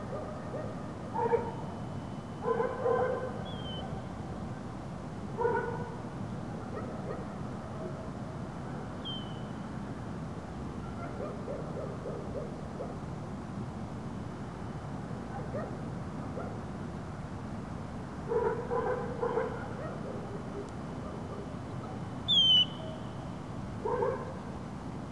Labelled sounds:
European Golden Plover (Pluvialis apricaria)
- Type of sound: nocturnal flight call
- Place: Marki, powiat wołomiński, mazowieckie, Poland
- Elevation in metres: 80
- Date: 2022-11-14 04:30